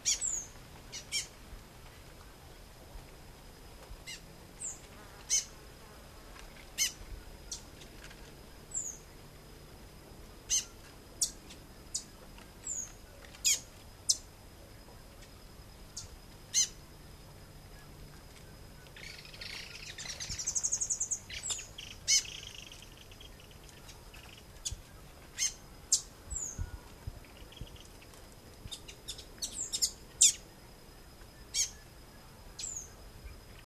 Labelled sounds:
Guira Tanager (Hemithraupis guira)
- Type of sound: song